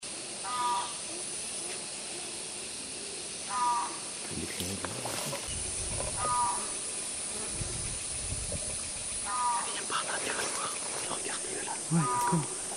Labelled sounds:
Keel-billed Motmot (Electron carinatum)
- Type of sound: call, song
- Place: Puentes Colgantes, Arenal, San Carlos, Alajuela, Costa Rica
- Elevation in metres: 650
- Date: 2009-04-25 10:00